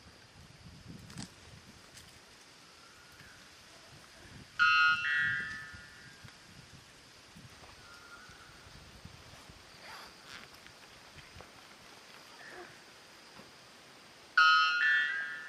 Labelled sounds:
White Bellbird (Procnias albus)
- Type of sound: song